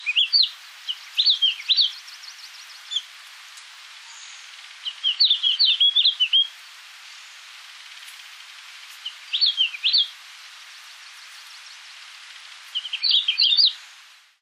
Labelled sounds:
Bianchi's Warbler (Phylloscopus valentini)
- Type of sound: song
- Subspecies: valentini
- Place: Wawu Shan (summit), Sichuan, China
- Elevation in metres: 1700
- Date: 2011-06-06 15:30